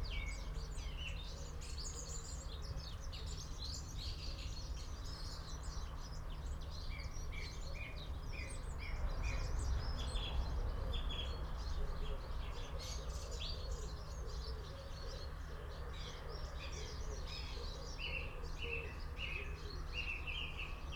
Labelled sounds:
Dunnock (Prunella modularis)